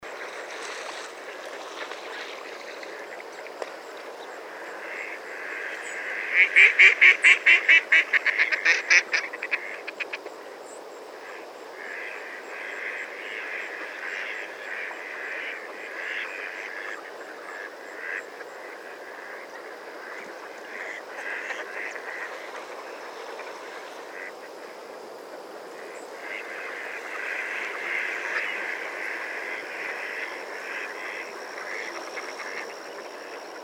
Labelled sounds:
Mallard (Anas platyrhynchos)
- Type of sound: call
- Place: Oxford, Lafayette County, Mississippi, United States
- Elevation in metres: 90
- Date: 2015-12-27 10:00
- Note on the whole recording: Natural sound. Birds ~40m away foraging on a shallow impoundment. State waterfowl refuge along the margins of USACE flood control reservoir. Strip along the lake margins ~1km wide of moist soil grassland with mix of forbs, native warm season grasses (Andropogon, Schyzachyrium, Eragrostis, Aristida, etc.), and some sparse woody vegetation (Cephalanthus, Quercus saplings, etc.) bounded by oak hickory forest and, in places, pine plantation. Three or four shallow waterfowl impoundments partially flooded in the winter. Adobe Audition. Butterworth high-pass filter, cutoff 500 hz, order 3 Fostex FR-2 digital recorder with Sennheiser microphone and Telinga pro 22" parabolic reflector